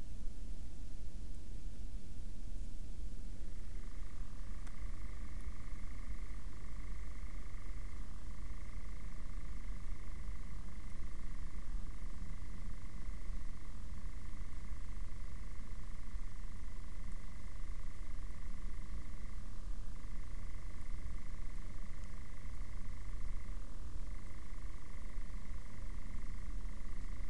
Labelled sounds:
European Nightjar (Caprimulgus europaeus)
- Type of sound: song